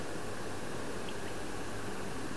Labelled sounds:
Common Quail (Coturnix coturnix)
- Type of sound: nocturnal flight call
- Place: IJsselstein, IJsselstein, Utrecht, Netherlands
- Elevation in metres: 0
- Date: 2021-06-12 02:56
- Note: My first thought was a Quail but that doesn't fit (I think). First though turned out to be correct